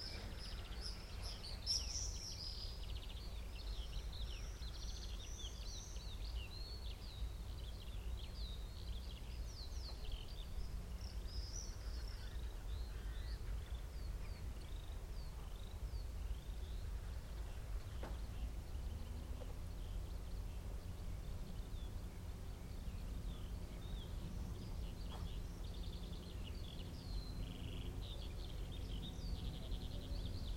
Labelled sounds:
Common Swift (Apus apus)
- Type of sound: song